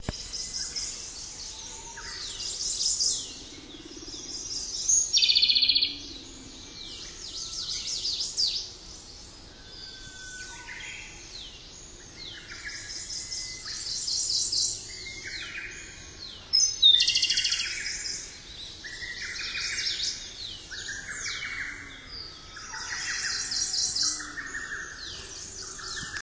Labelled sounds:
Japanese Robin (Larvivora akahige)
- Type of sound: song
- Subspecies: tanensis
- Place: Miyake-mura, Tōkyō-to, Japan
- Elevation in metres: 60
- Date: 2012-05-31 10:00